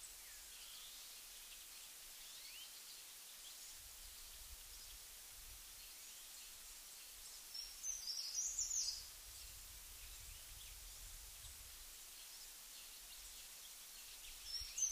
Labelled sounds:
Short-toed Treecreeper (Certhia brachydactyla)